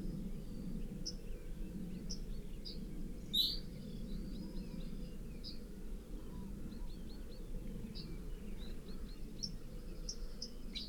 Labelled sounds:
Common Chaffinch (Fringilla coelebs)
- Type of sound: call